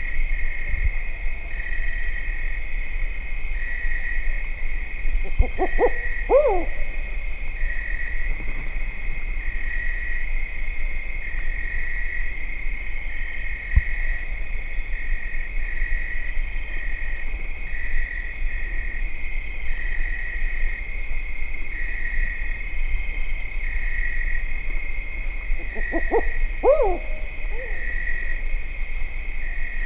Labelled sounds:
Black-banded Owl (Strix huhula)
- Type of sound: song